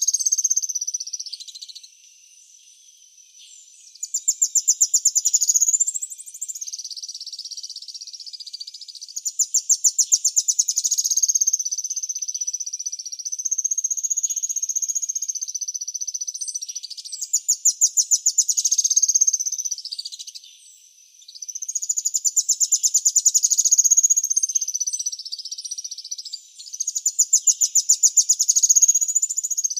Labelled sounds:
Red-faced Spinetail (Cranioleuca erythrops)
- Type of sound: song